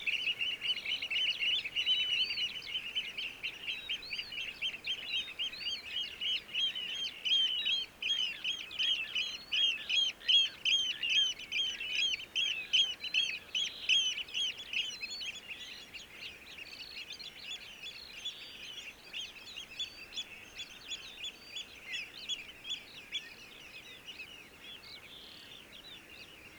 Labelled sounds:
Eurasian Oystercatcher (Haematopus ostralegus)